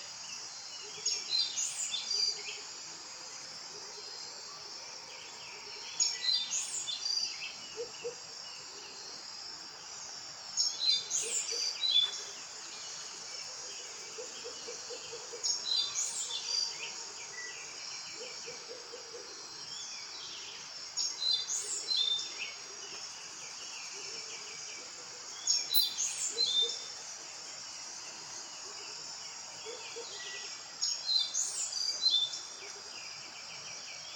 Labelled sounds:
Orange-billed Nightingale-Thrush (Catharus aurantiirostris)
- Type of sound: song